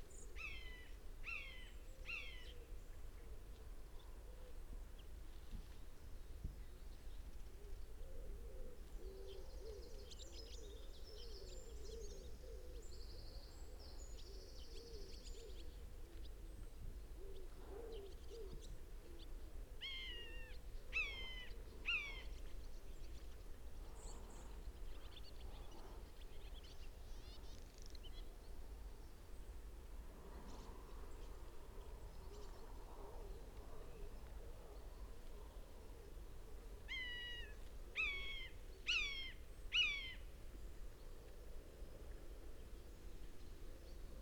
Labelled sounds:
Common Buzzard (Buteo buteo)